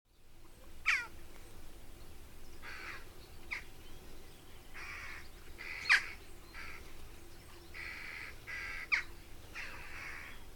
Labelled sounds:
Western Jackdaw (Coloeus monedula)
- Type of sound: call
- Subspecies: spermologus
- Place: Purbeck, Dorset, England, United Kingdom
- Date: 2001-06-18 17:00
- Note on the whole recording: Calls of a small colony